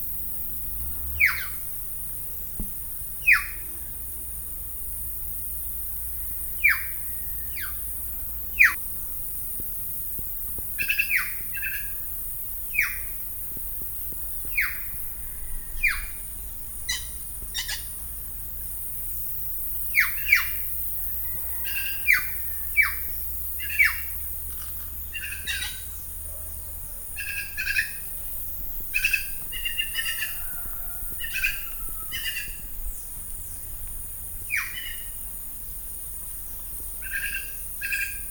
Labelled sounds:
Black-chested Jay (Cyanocorax affinis)
- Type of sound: song